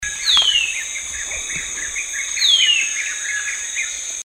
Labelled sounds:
Slender-billed Greenbul (Stelgidillas gracilirostris)
- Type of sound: song
- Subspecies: gracilirostris
- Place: Korup National Park, Cameroon
- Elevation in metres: 100
- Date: 2012-03-29
- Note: singing from the canopy